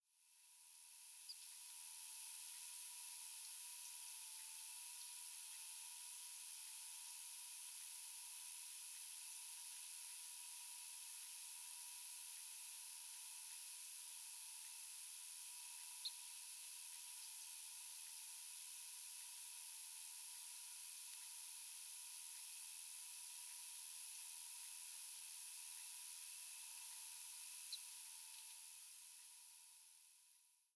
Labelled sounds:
Ortolan Bunting (Emberiza hortulana)
- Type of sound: nocturnal flight call
- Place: Cassen, Landes, Nouvelle-Aquitaine, France
- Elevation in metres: 50
- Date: 2020-08-15 03:00
- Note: 3 "plik" calls. high pass filter (1200 Hz, 12db), fade in, fade out, amplification +10db